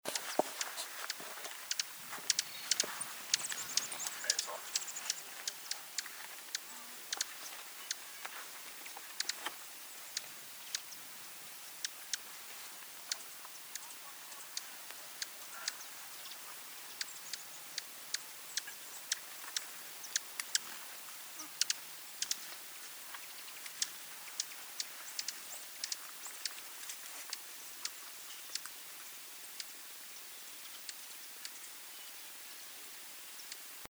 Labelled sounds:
Oasis Hummingbird (Rhodopis vesper)
- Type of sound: call
- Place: Lomas de Lachay, Lima, Peru
- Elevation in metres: 150
- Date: 2013-12-12 08:30
- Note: Foraging calls from a female-plumaged bird in a blooming mass of Nicotinia near the entrance hut. Hundreds of hummingbirds of three species present here